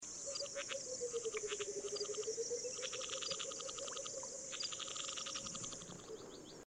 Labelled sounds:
White-browed Coucal (Centropus superciliosus)
- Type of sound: song
- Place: Marabah, Ragal Almaa, Aseer Province, Saudi Arabia
- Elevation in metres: 340
- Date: 2022-08-20 19:00